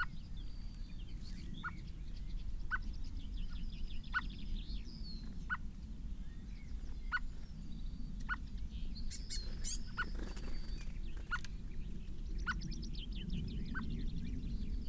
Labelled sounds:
Common Blackbird (Turdus merula)
- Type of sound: call